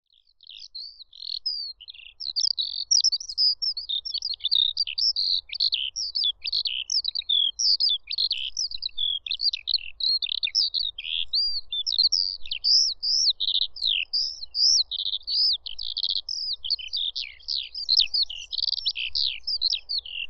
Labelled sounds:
Eurasian Skylark (Alauda arvensis)
- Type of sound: song
- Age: adult
- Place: Daviaud Boissellerie, France
- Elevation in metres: 0
- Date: 2023-04-21 10:16